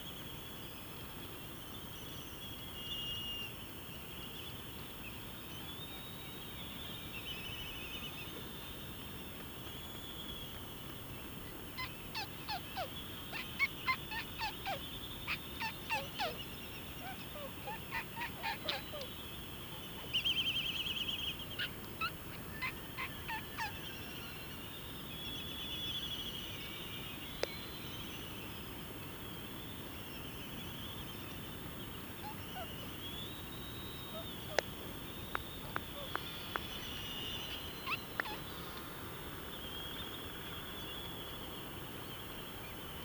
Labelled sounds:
Laysan Albatross (Phoebastria immutabilis)